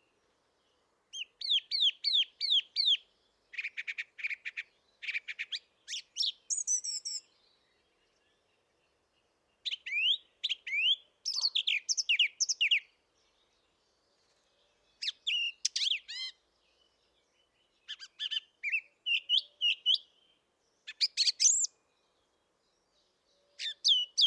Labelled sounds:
Song Thrush (Turdus philomelos)